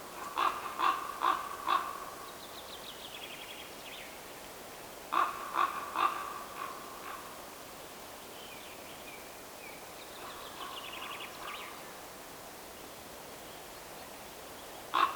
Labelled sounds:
Northern Raven (Corvus corax)